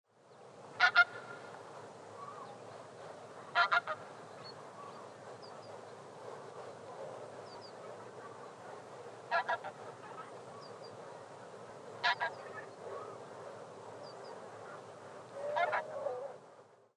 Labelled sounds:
Taiga Bean Goose (Anser fabalis)
- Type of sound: call
- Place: Hjälstaviken, Uppland, Sweden
- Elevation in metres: 50
- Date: 2012-09-11 07:45